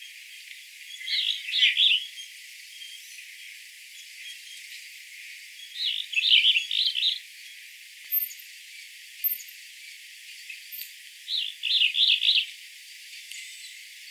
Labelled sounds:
Abyssinian Wheatear (Oenanthe lugubris)
- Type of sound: song
- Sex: male
- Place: Entrance Gate, Ngorongoro, Arusha Region, Tanzania
- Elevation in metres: 2200
- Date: 2018-06-10 11:00
- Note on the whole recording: Identification by Bram Piot